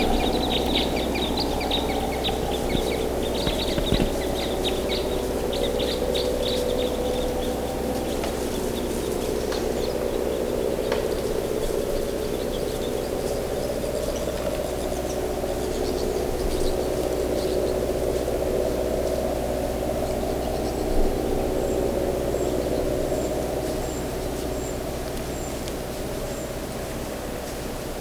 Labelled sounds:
Red Crossbill (Loxia curvirostra)
- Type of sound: call
- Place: Väsby hage, Ekerö, Stockholms län, Sweden
- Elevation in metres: 10
- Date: 2021-12-07 13:05
- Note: I think it's a Loxia, but I wonder which one